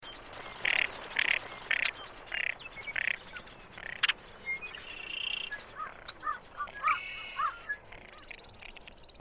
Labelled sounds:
Cinnamon Teal (Spatula cyanoptera)
- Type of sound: call
- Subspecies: septentrionalium
- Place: CR 80 near Hayden, Routt Co., Colorado, United States
- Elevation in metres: 2150
- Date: 2012-05-11 08:10
- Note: very quiet calls from a flushing pair of birds